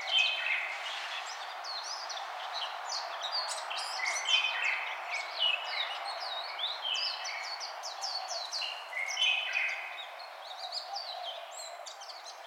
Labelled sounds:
Swinhoe's White-eye (Zosterops simplex)
- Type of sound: dawn song